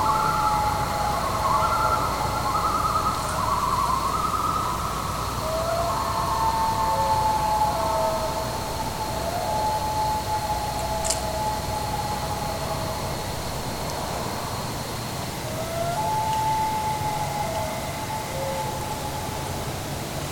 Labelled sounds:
Common Loon (Gavia immer)
- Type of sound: call